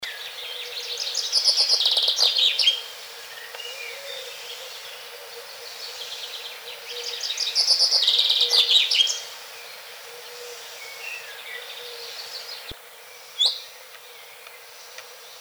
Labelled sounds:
Common Chaffinch (Fringilla coelebs)
- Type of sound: call, song
- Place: Lauffen am Neckar, Germany
- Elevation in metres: 180
- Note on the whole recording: Natural vocalizations of male in suburban neighborhood. Finally two songs were oversampled and 'burned out' the signal. Recorded with inferior equipment